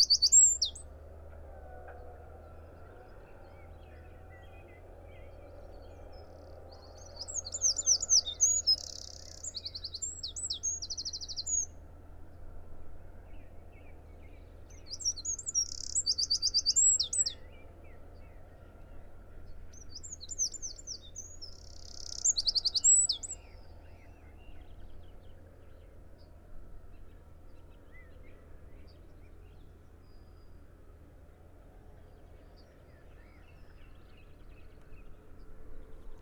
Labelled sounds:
Eurasian Wren (Troglodytes troglodytes)
- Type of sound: song